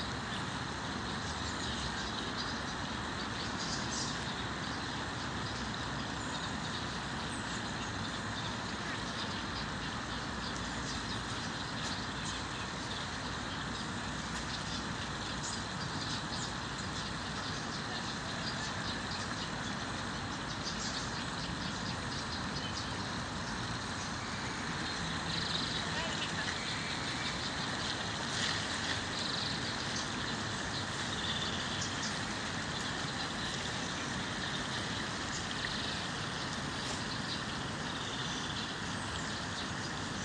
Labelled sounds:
Eurasian Reed Warbler (Acrocephalus scirpaceus)
- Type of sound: song